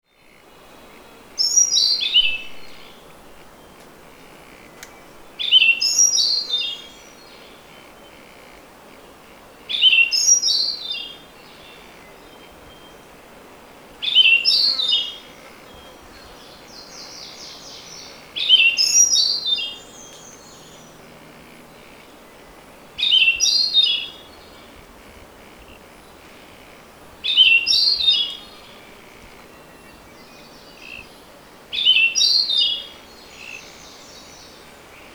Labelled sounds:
Black-headed Nightingale-Thrush (Catharus mexicanus)
- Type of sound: song
- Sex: male
- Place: Cusuco National Park, Honduras
- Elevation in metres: 1600
- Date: 2016-06-08 10:15